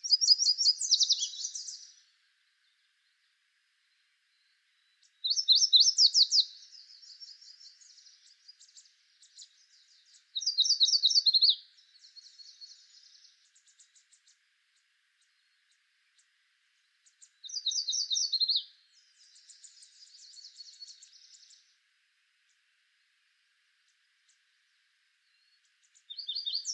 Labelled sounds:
American Yellow Warbler (Setophaga aestiva)